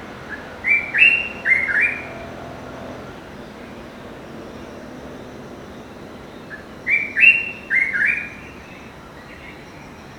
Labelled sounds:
Dark-capped Bulbul (Pycnonotus tricolor)
- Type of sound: song